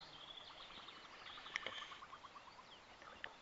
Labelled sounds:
Common Cuckoo (Cuculus canorus)
- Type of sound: call
- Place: Russian Federation Poretskiy rayon, Chuvashia, Russian Federation
- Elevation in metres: 80
- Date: 2013-06-08 10:30